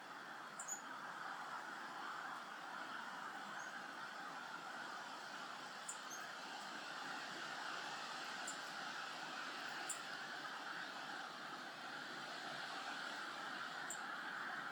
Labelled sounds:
Song Thrush (Turdus philomelos)
- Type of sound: call
- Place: Bobingen / Schwettinger -in Bayern, Germany
- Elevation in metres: 516
- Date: 2019-09-30